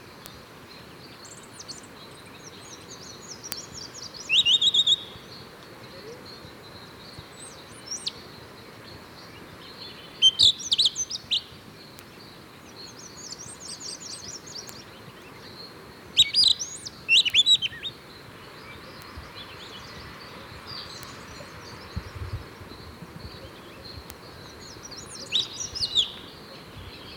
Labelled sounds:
Pale-eyed Thrush (Turdus leucops)
- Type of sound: song